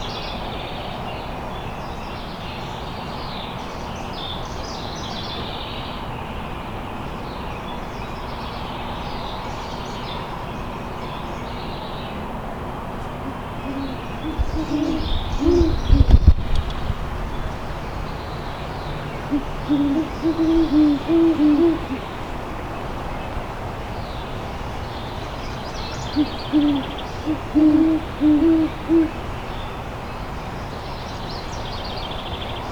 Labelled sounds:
Great Horned Owl (Bubo virginianus)
- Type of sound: call